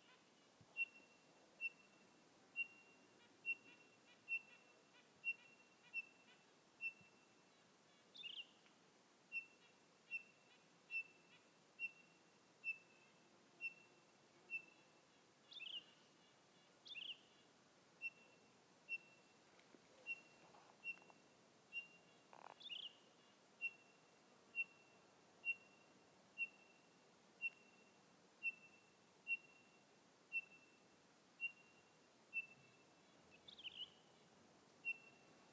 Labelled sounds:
Townsend's Solitaire (Myadestes townsendi)
- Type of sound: call